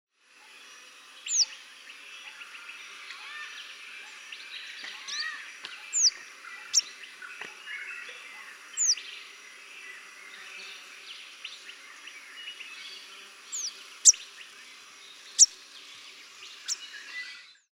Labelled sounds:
Crimson-backed Sunbird (Leptocoma minima)
- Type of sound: call
- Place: Idamalayer Dam Road, Idukki County, Kerala, India
- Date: 2017-04-10 7:30